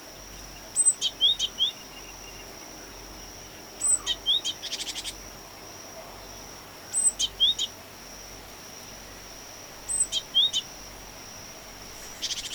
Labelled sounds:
Great Tit (Parus major)
- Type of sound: song